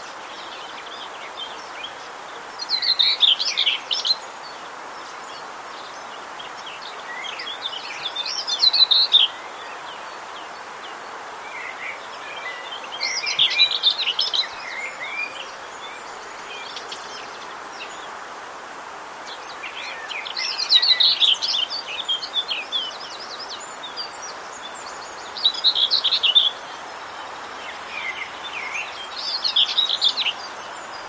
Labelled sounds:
Common Whitethroat (Sylvia communis)
- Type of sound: song & scold calls